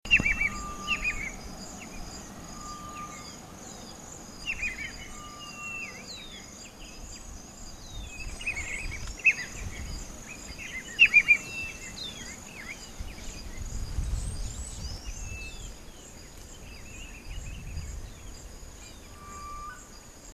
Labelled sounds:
Red-faced Mousebird (Urocolius indicus)
- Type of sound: call, song
- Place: Xanadu Farm, Lusaka, Zambia
- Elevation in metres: 1400
- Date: 2010-01-10